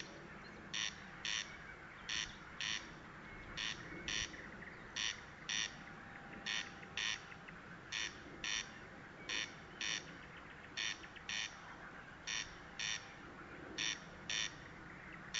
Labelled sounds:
Corn Crake (Crex crex)
- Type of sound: song